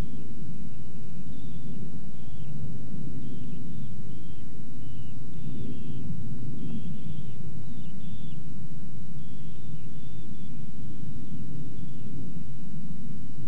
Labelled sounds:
Dunlin (Calidris alpina)
- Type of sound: nocturnal flight call